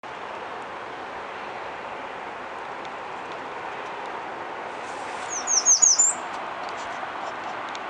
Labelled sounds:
American Redstart (Setophaga ruticilla)
- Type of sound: call
- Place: La Malbaie, Charlevoix-Est, Québec, Canada
- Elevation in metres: 100
- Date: 2017-06-07 09:00